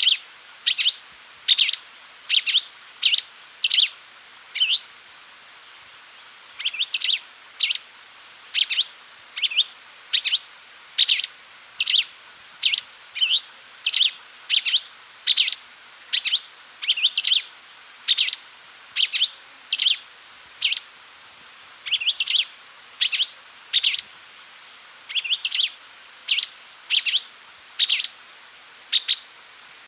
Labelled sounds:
Silver-beaked Tanager (Ramphocelus carbo)
- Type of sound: song